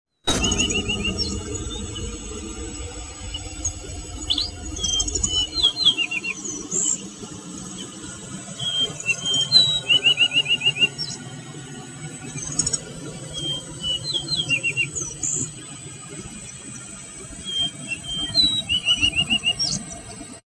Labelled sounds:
Brown Scrub Robin (Cercotrichas signata)
- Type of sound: song
- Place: Port Alfred (near Cannon Rocks), Western District, Eastern Cape, South Africa
- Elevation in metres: 20
- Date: 2014-08-02 08:30